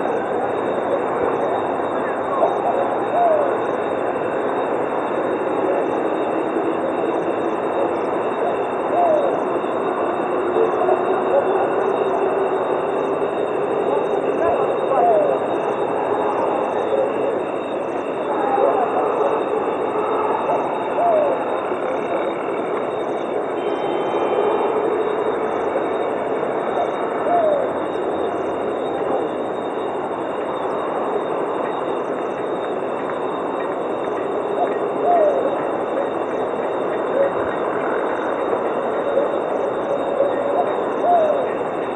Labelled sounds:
Northern White-faced Owl (Ptilopsis leucotis)
- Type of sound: song